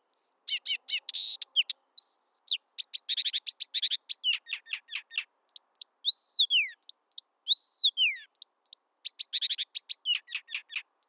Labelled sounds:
Blyth's Reed Warbler (Acrocephalus dumetorum)
- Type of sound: song